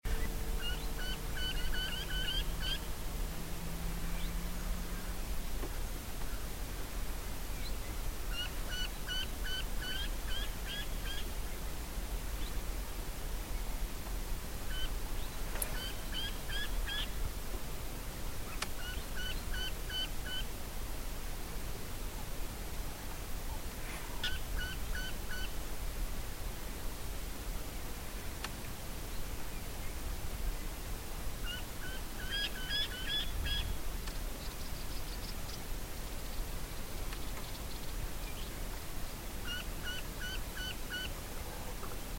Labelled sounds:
Red-throated Wryneck (Jynx ruficollis)
- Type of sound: call
- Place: Somerset East, Western District, Eastern Cape, South Africa
- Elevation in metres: 800
- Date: 2016-09-10 09:30